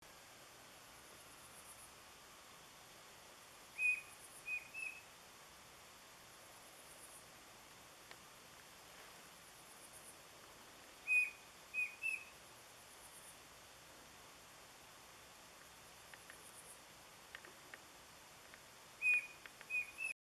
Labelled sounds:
Brown-banded Antpitta (Grallaria milleri)
- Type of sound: song
- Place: Calarcá (Quindío) Vereda Planadas Finca Maracaibo, Colombia
- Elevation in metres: 3100
- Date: 2017-09-27 08:00